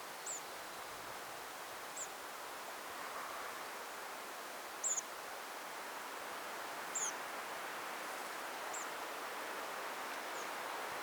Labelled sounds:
Olive-backed Pipit (Anthus hodgsoni)
- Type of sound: call
- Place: Rechka Mishiha village at Baikal Ringing Station, Tankhoy, Irkutsk, Russian Federation
- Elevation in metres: 461
- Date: 2018-05-27 07:01